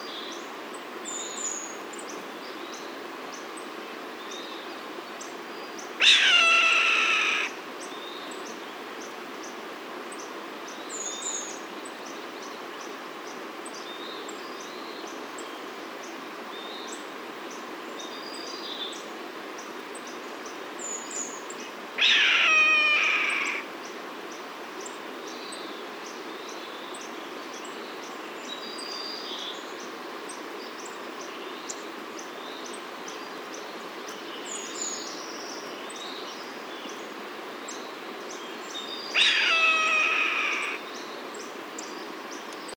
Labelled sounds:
Red-tailed Hawk (Buteo jamaicensis)
- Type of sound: call